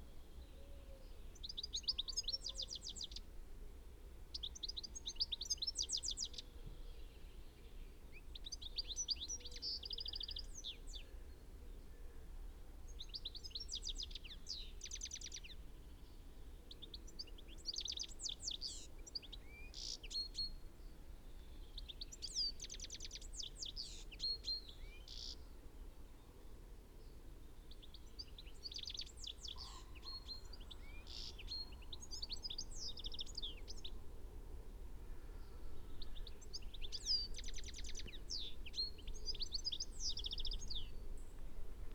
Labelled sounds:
European Goldfinch (Carduelis carduelis)
- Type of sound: song